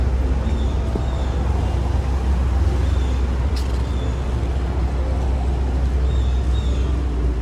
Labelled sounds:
Blue Jay (Cyanocitta cristata)
- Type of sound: call
- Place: New York, New York County, New York, United States
- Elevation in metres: 10
- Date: 2023-10-05 04:00
- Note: Habitat: Canopy in Washington Square Park near northwest entrance Weather: Sunny, high 70's